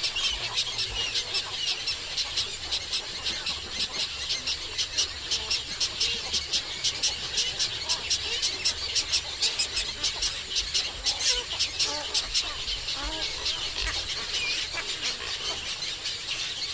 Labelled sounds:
Western Cattle Egret (Bubulcus ibis)
- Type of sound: song